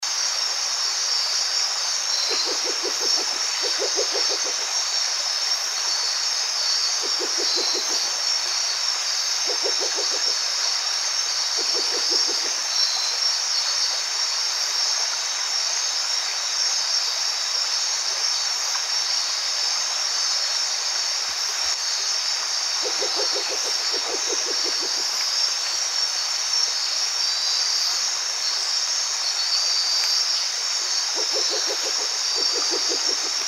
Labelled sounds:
Spectacled Owl (Pulsatrix perspicillata)
- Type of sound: song
- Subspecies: saturata
- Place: Las Esquinas Rainforest Lodge, Puntarenas, Costa Rica
- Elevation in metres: 100
- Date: 2012-07-05
- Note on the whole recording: filtered for water and bug noise